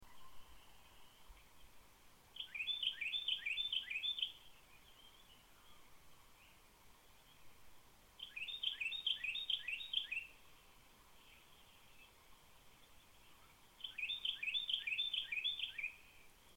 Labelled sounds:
Carolina Wren (Thryothorus ludovicianus)
- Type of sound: song
- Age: adult
- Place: Lyons Township (near Willow Springs), Cook County, Illinois, United States
- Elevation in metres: 180
- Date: 2020-06-03 10:00
- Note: Bird singing in ash trees. Could not see it. Any ideas? I thought maybe a Carolina Wren, but the song sounds different